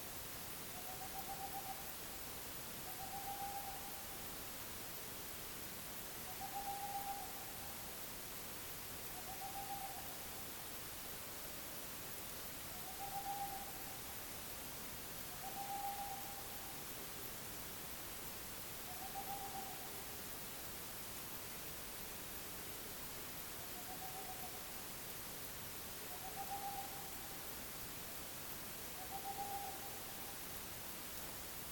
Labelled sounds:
Boreal Owl (Aegolius funereus)
- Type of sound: song